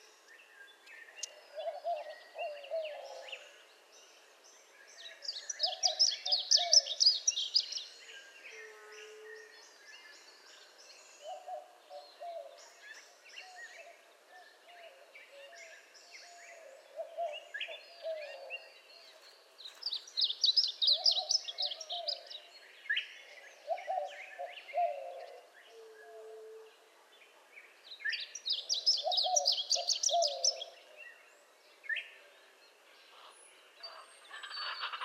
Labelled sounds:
Varied Bunting (Passerina versicolor)
- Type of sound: song